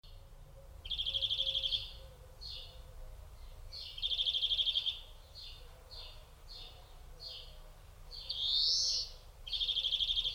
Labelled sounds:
European Greenfinch (Chloris chloris)
- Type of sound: song
- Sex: male
- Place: Córdoba, Córdoba, Andalucía, Spain
- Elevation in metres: 110
- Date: 2018-04-01